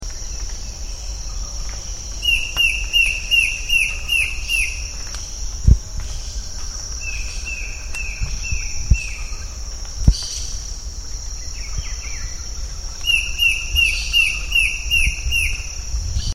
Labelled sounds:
Black-headed Antbird (Percnostola rufifrons)
- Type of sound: song
- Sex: male
- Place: Manaus, Amazonas, Brazil
- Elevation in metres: 90
- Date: 2010-06-15 09:00